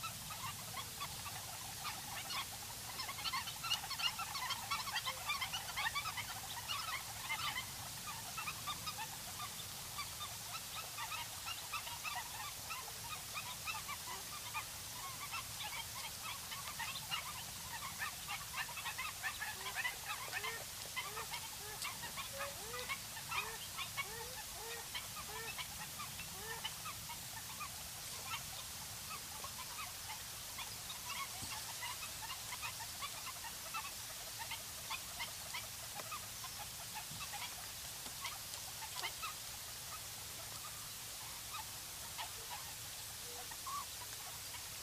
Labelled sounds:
Black-winged Stilt (Himantopus himantopus)
- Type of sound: call